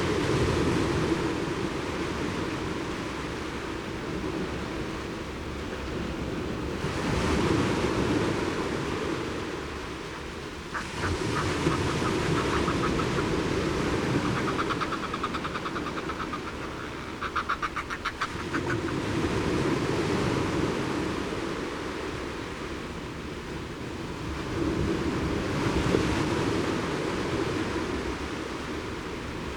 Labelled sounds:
Northern Fulmar (Fulmarus glacialis)
- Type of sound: call